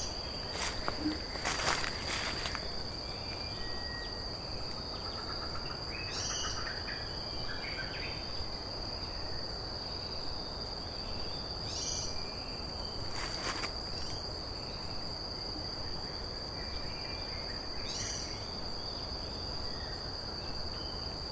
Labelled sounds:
Forest White-eye (Zosterops stenocricotus)
- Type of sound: alarm call